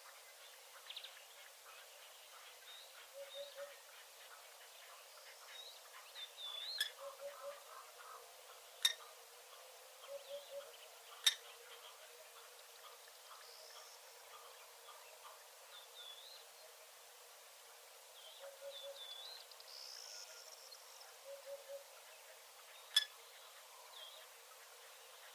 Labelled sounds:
Common Kestrel (Falco tinnunculus)